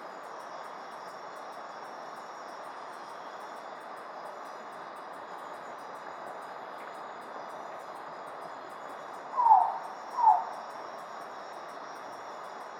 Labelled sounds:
Papuan Boobook (Ninox theomacha)
- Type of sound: song